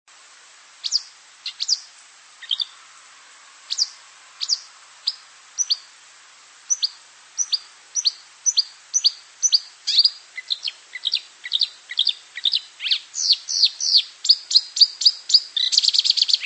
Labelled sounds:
Marsh Warbler (Acrocephalus palustris)
- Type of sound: song
- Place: Håtuna kyrka, Stockholms län, Sweden
- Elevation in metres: 10
- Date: 2014-06-27 00:30
- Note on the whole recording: African birds being mimicked: Black-eyed Bulbul 12:40.347, Bleating Bush Warbler 14:37.756, Blue-cheeked Bee-eater 01:10.055, Cardinal Woodpecker 13:33.565, Malachite Kingfisher 17:25.365, Northern puffback 14:05.581, Rattling Cisticola 28:15.796, Red-faced Cisticola 15:04.402, Scarlet-chested Sunbird 22:36.103, Senegal Wattled Plover 28:48.383, Southern Blue Wax bill 28:29.059, Southern Puffback 25:11.456, White-winged Tit 18:31.230. European birds being mimicked: Barn Swallow 15:24.534, Common Blackbird 09:42.581, Common Chaffinch 31:19.196, Common House Martin 17:15.333, Common Linnet 07:25.050, Common Redstart 22:46.241, Common Whitethroat 06:47.720, Eurasian Blue Tit 14:24.459, Eurasian Nuthatch 14:50.901, Eurasian Skylark 04:25.747, European Bee-eater 04:59.406, European Goldfinch 32:51.998, Golden plover 11:42.995, Great Spotted Woodpecker 08:39.954, Great Tit 16:50.222, Marsh Tit 09:19.142, Red-backed Shrike 22:50.104, Thrush Nightingale 05:16.423, Whinchat 27:03.326, White Wagtail 06:19.824, Willow Warbler 03:45.149, 24:53.095, Yellow Wagtail 02:57.028, Yellowhammer 33:54.092, Western Jackdaw 28:07.216. All identifications are tentative, so any input on misidentifications or on bird species not yet identified is most appreciated! An Audacity file with identifications as labels in three tracks, in Swedish, Latin and English can be downloaded by clicking here SNR ≤37dB